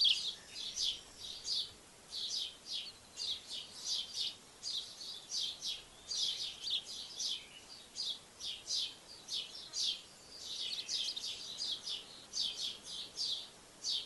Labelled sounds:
House Sparrow (Passer domesticus)